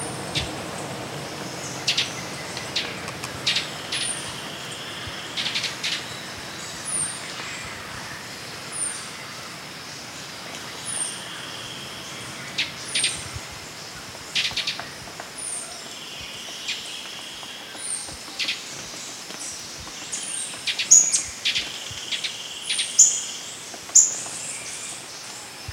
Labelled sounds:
Fulvous-crested Tanager (Tachyphonus surinamus)
- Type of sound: call
- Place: El Pauji road, Bolivar, Venezuela
- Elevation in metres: 750
- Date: 2002-07-31 09:00
- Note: ID certainty 100%. (Archiv. tape 156 side B track 24 seq. A)